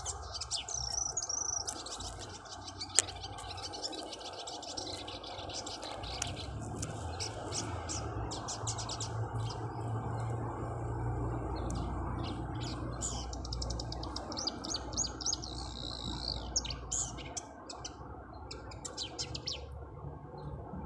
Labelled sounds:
Marsh Warbler (Acrocephalus palustris)
- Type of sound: song